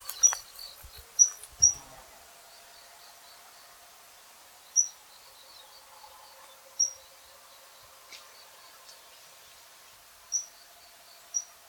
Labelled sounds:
Pale-legged Leaf Warbler (Phylloscopus tenellipes)
- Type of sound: call
- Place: Happy Island, Hebei, China
- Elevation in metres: 2
- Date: 2010-09-25